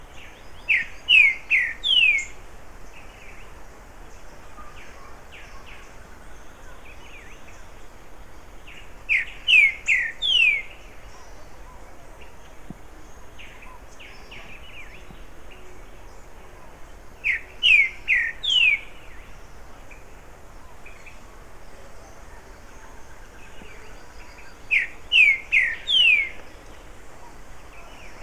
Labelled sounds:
Streaked Saltator (Saltator striatipectus)
- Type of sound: song
- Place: Morrocoy NP, Falcon, Venezuela
- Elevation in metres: 0
- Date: 1997-02-10 07:00
- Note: ID certainty 100%. (Archiv. tape 53 side A track 20 seq. B)